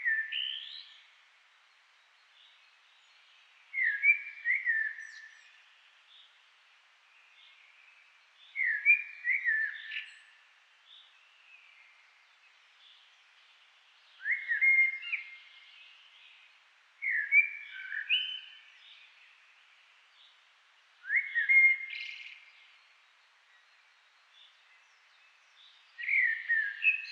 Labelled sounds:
Common Blackbird (Turdus merula)
- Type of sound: song